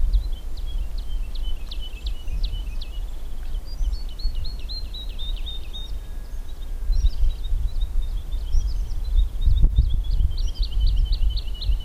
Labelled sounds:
Woodlark (Lullula arborea)
- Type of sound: song